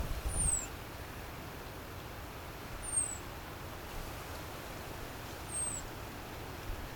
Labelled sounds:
European Robin (Erithacus rubecula)
- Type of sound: alarm call, call
- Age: adult
- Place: Arrondissement de Brest (near Ushant), Finistere, Brittany, France
- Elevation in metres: 20
- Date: 2021-10-28 12:14